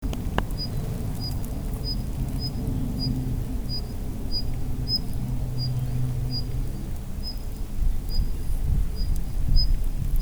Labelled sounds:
Daurian Redstart (Phoenicurus auroreus)
- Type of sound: call
- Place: Yasnoye, gorod Artem, Primorskiy kray, Russian Federation
- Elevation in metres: 20
- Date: 2015-04-21 08:30